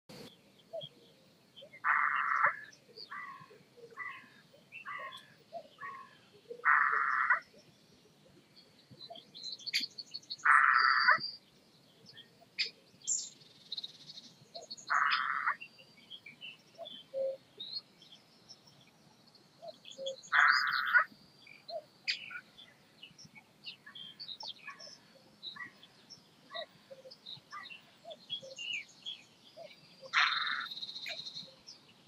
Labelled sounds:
Eurasian Jay (Garrulus glandarius)
- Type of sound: call
- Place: Oder-Spree (near Storkow (Mark)), Brandenburg, Germany
- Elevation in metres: 40
- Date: 2019-05-20 05:13